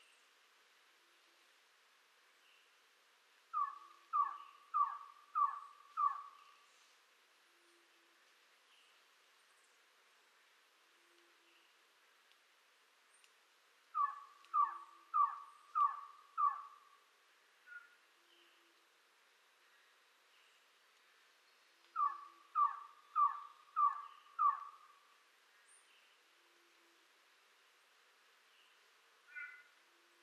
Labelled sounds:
Mountain Trogon (Trogon mexicanus)
- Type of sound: song